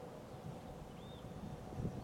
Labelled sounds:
Eurasian Oystercatcher (Haematopus ostralegus)
- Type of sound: nocturnal flight call
- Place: La Hague, Manche, Normandie, France
- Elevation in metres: 80
- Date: 2021-10-23 04:00